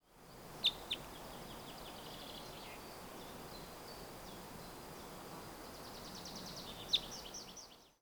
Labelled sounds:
Red Crossbill (Loxia curvirostra)
- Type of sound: call
- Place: Le Malzieu-Forain, Lozère, Languedoc-Roussillon Midi-Pyrénées, France
- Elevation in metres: 1200
- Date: 2016-06-24 18:15